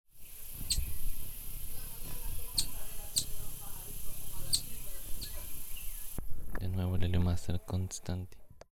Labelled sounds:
Plain-capped Starthroat (Heliomaster constantii)
- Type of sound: call
- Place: Metapán, Santa Ana, El Salvador
- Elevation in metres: 1400
- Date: 2016-04-12 13:00
- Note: While feeding. Amplified recording